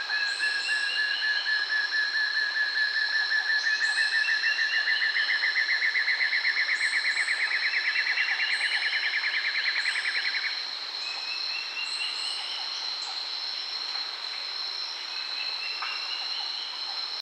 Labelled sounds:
Black-and-yellow Broadbill (Eurylaimus ochromalus)
- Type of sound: song